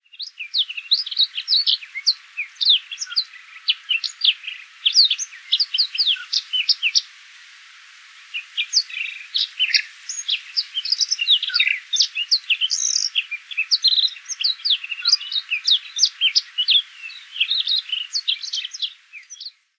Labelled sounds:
Yellow Canary (Crithagra flaviventris)
- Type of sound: song
- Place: JB Marks Local Municipality (near Potchefstroom), Southern DC, North West, South Africa
- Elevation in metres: 1300
- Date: 2019-08-10 16:00
- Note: Calling from thick reed bed. Wind noise reduced